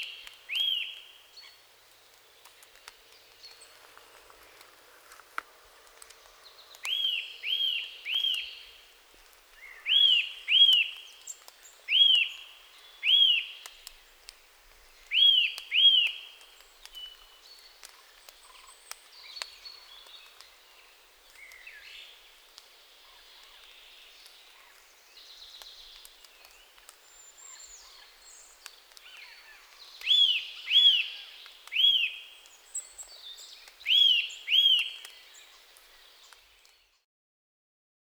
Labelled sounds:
Eurasian Nuthatch (Sitta europaea)
- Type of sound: song